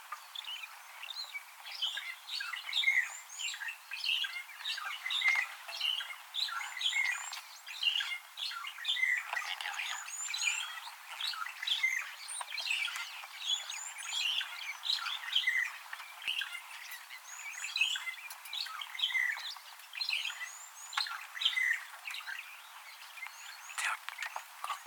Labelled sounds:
Red-cheeked Cordon-bleu (Uraeginthus bengalus)
- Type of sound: call
- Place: Babati, Manyara Region, Tanzania
- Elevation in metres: 1200
- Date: 2018-06-14 12:00
- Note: The series of calls emitted by 3, at high frequency, could correspond to Uraeginthus bengalus. Thank you for your opinions. Bernard Confirmation by Thibaut Chansac